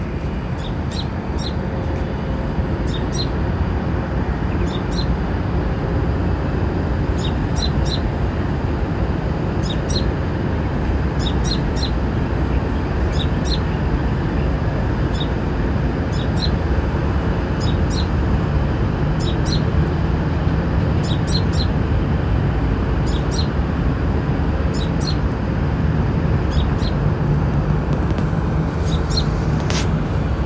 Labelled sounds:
Brown-throated Sunbird (Anthreptes malacensis)
- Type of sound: call
- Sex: female
- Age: adult
- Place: Kent Ridge Park, Singapore
- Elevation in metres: 60
- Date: 2020-12-16 09:30